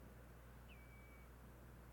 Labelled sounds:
Common Redshank (Tringa totanus)
- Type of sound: nocturnal flight call
- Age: adult
- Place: Kinloch, Isle of Rum, Scotland, United Kingdom
- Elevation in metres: 10
- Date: 2021-04-02 05:16